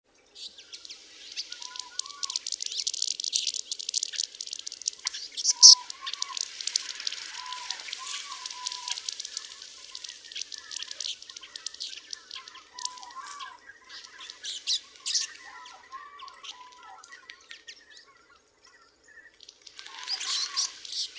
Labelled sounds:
Corn Bunting (Emberiza calandra)
- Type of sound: call
- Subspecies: calandra
- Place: Gmina Zduny (near Zalesie), łowicki, województwo łódzkie, Poland
- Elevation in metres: 80
- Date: 2015-03-08 17:20
- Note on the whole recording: Flock of about 400 birds before roost in reedbeds